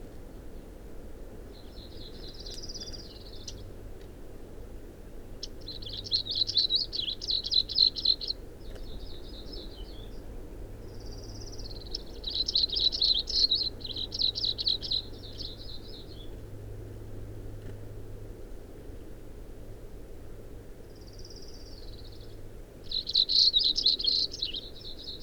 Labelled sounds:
Black-throated Grey Warbler (Setophaga nigrescens)